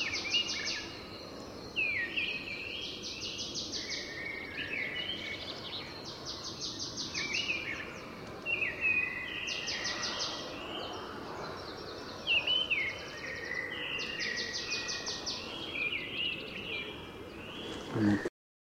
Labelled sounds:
Mistle Thrush (Turdus viscivorus)
- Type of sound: song